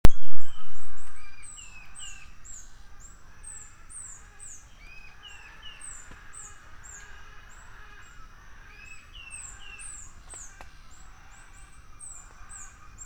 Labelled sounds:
Reddish Hermit (Phaethornis ruber)
- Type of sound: song
- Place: CICRA, PE, Peru
- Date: 2007-12-07 06:11
- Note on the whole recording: track T1639. Habitat: Terra firme. Weather: Warm, windy. Perch height: 2m. Distance to observer: 5m. Id-ed by: Sight+Voice. Sex of main vocalizer: M. Number vocalizing: 1